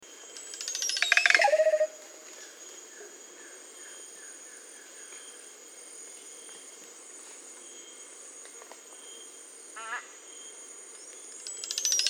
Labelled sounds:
Olive Oropendola (Psarocolius bifasciatus)
- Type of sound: song
- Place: Cristalino Jungle Lodge, MT, Brazil
- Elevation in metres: 250
- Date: 2009-08-21 10:30